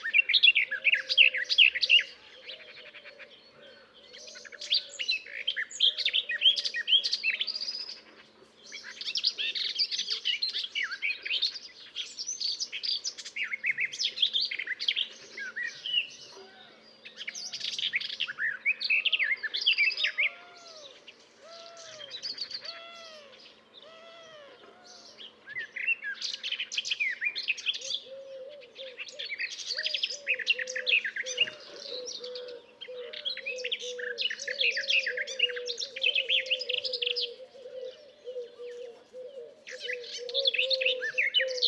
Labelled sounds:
Garden Warbler (Sylvia borin)
- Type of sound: song